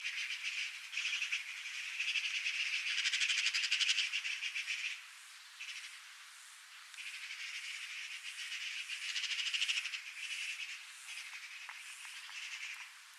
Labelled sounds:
Eurasian Magpie (Pica pica)
- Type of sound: call
- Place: Falsterbo bird observatory and ringing station, Sweden
- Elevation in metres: 8
- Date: 2010-07-26 08:54
- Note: A group of magpie keept warning for several min